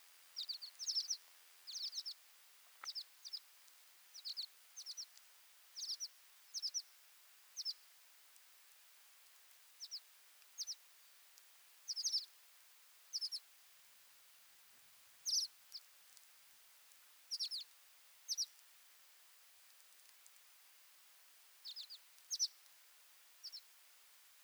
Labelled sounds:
Violet-green Swallow (Tachycineta thalassina)
- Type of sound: call